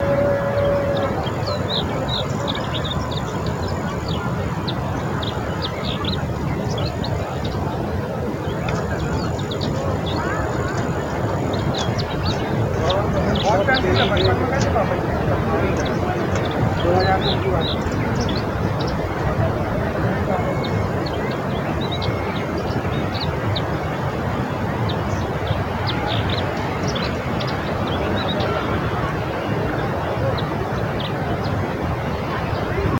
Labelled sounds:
Brown Rock Chat (Oenanthe fusca)
- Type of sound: call, song
- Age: adult
- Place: Dhuandhaar, Jabalpur, Madhya Pradesh, India
- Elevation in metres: 380
- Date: 2020-02-06 15:30